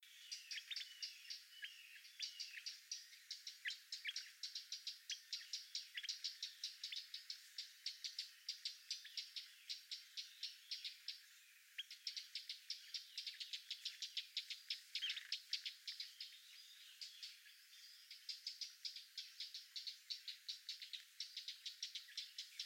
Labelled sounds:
Palawan Striped Babbler (Zosterornis hypogrammicus)
- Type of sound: call
- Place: Narra, Palawan, Mount Victoria, Philippines
- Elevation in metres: 1345
- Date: 2016-05-13 05:30
- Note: soft interaction calls given between flock of four birds